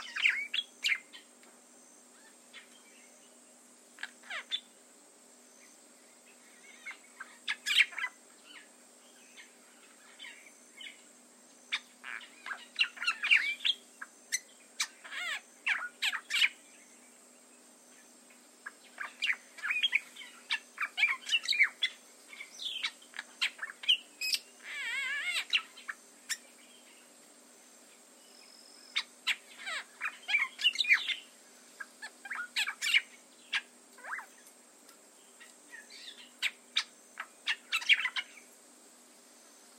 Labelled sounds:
Greater Blue-eared Starling (Lamprotornis chalybaeus)
- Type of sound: song